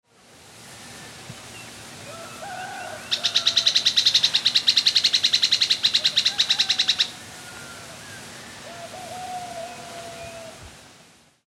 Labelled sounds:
Azara's Spinetail (Synallaxis azarae)
- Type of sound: call
- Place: Azuay: upper Yunguilla Valley, Ecuador
- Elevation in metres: 1650
- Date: 1998-11-24 05:37